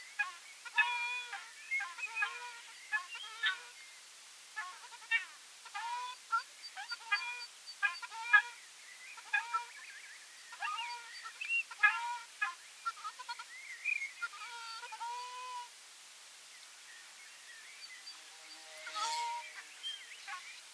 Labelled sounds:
Ruddy Shelduck (Tadorna ferruginea)
- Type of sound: call